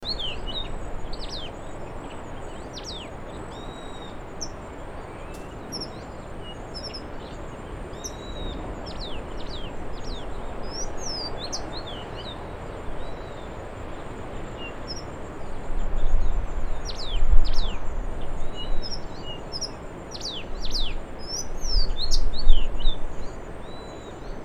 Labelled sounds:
Madagascar Magpie-Robin (Copsychus albospecularis)
- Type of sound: song
- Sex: male
- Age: adult
- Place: Diana, Antsiranana Province, Madagascar
- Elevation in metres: 30
- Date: 2020-09-26 16:00